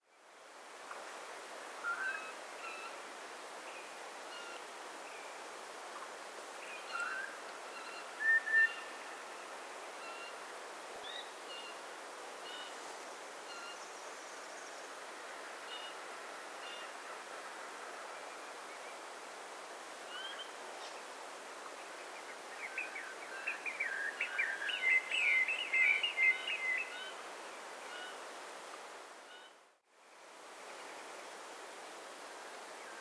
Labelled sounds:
Spiny-cheeked Honeyeater (Acanthagenys rufogularis)
- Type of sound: song
- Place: Mount Remarkable National Park (near Wilmington), South Australia, Australia
- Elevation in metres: 190
- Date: 2013-07-07 15:50
- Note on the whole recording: Several birds singing/interacting, late afternoon. Recorded modified: noise removal, high-pass filtering, amplifying